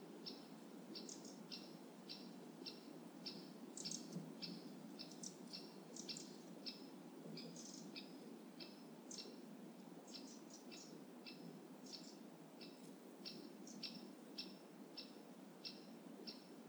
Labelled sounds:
Great Spotted Woodpecker (Dendrocopos major)
- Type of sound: alarm call